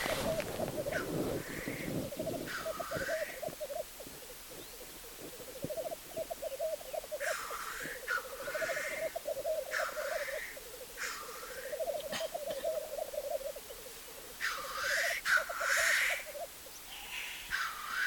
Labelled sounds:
Black Grouse (Lyrurus tetrix)
- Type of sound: black grouse lek
- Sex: male
- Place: Tiveden Lekking Area, Sweden
- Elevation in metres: 130
- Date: 2019-04-22 04:00
- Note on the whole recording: Recorded with my ZOOM H5 Handy recorder. High pass filter applied with Audacity Recorded from the hide, they start at 4 o´clock and we can only see the white tail as grey spots moving on the bog / swamp. 5 thirty and you can start take pictures